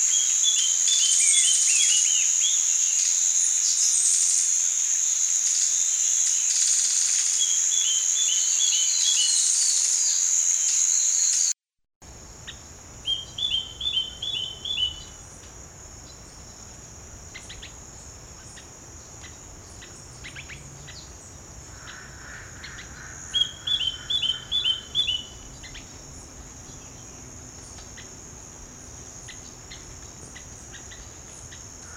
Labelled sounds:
Willis's Antbird (Cercomacroides laeta)
- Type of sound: song